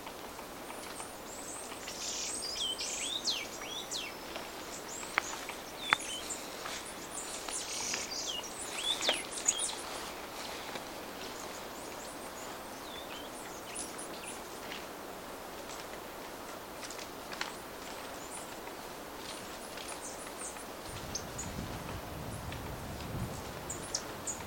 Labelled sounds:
Slaty Brushfinch (Atlapetes schistaceus)
- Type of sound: song